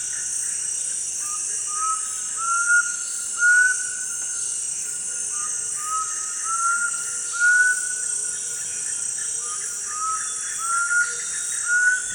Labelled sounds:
Black Cuckoo (Cuculus clamosus)
- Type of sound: song
- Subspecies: gabonensis
- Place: Ankasa NP Ghana, Ghana
- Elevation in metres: 20
- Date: 2021-11-08 10:30